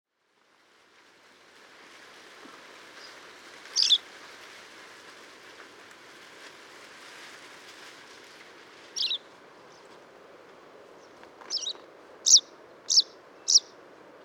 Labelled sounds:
Berthelot's Pipit (Anthus berthelotii)
- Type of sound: call
- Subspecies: berthelotii
- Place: Las Galletas, Tenerife, Canarias, Spain
- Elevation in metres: 20
- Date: 2016-12-30 08:42
- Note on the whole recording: Very windy